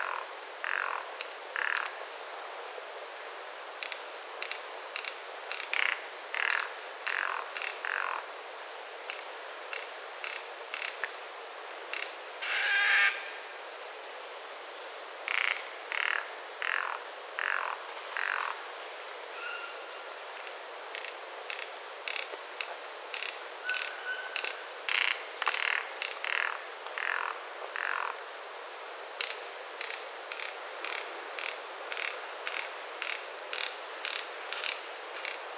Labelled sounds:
Guianan Toucanet (Selenidera piperivora)